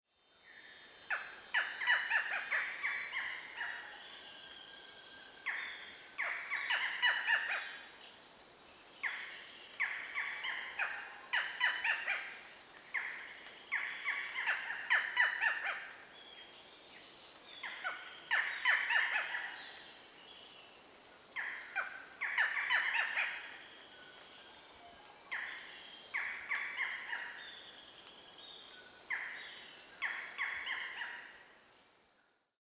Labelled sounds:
Barred Forest Falcon (Micrastur ruficollis)
- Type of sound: duet, dawn duet
- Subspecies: concentricus
- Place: Reserve Naturelle des Nouragues, saut Parare, French Guiana
- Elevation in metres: 60
- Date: 2009-11-03